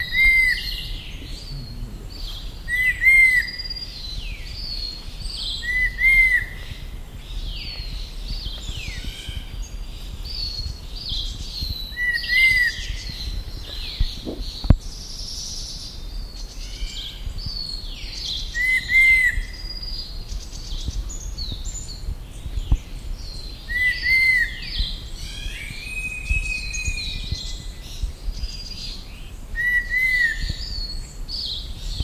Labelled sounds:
Rusty Laughingthrush (Pterorhinus poecilorhynchus)
- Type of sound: song
- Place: Dasyueshan IBA--Dasyueshan 210 Forest-Road, Taiwan
- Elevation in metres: 2000
- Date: 2023-07-02 06:25